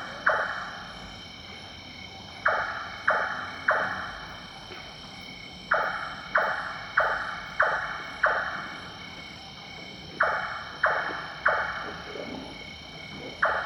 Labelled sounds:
Large-tailed Nightjar (Caprimulgus macrurus)
- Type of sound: song